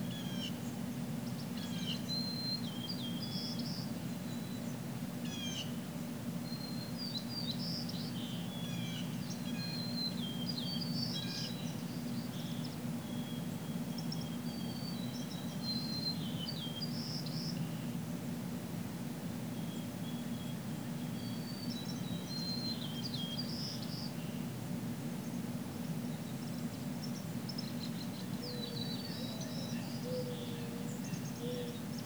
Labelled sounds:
White-crowned Sparrow (Zonotrichia leucophrys)
- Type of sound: song
- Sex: male
- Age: adult
- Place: Rue Lafontaine, Laval, Québec, Canada
- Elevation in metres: 30
- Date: 2023-05-13 06:04
- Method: in the hand
- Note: In the suburbs, small courtyard behind my house with bird feeders, several shrubs, cedar hedge and mature tree at my neighbors' houses